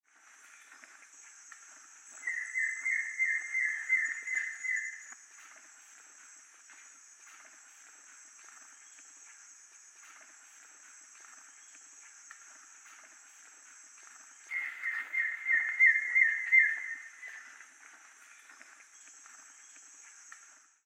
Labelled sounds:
Goeldi's Antbird (Percnostola goeldii)
- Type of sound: song
- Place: Peru ARCC, Madre de Dios, Peru
- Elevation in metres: 240
- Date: 2013-03-02 17:11